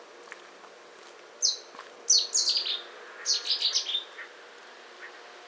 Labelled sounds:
Cetti's Warbler (Cettia cetti)
- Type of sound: song
- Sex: male
- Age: adult
- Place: Hensies, Hainaut, Wallonie, Belgium
- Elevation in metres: 20
- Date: 2020-10-31 15:00